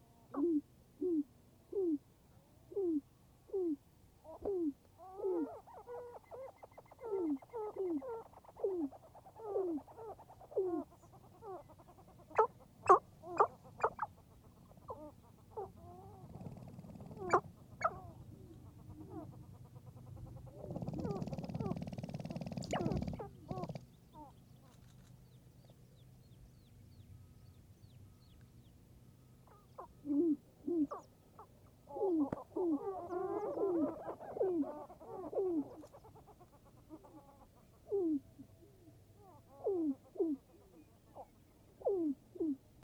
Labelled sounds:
Sharp-tailed Grouse (Tympanuchus phasianellus)
- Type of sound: song